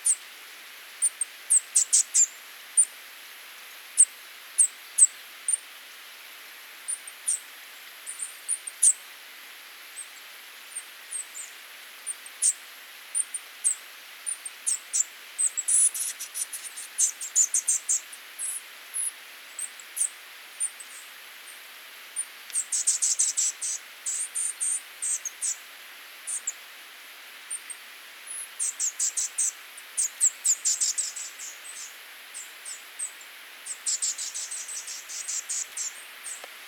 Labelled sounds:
Rifleman (Acanthisitta chloris)
- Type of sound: call